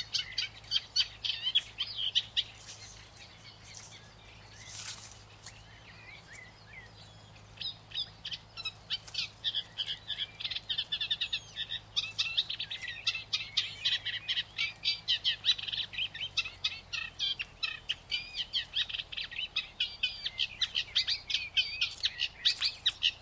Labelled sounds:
Eurasian Reed Warbler (Acrocephalus scirpaceus)
- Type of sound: song